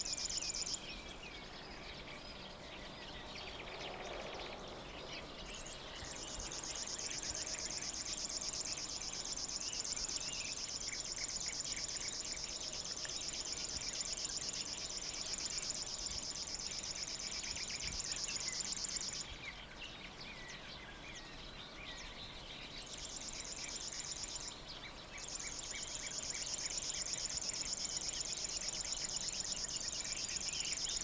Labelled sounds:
River Warbler (Locustella fluviatilis)
- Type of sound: song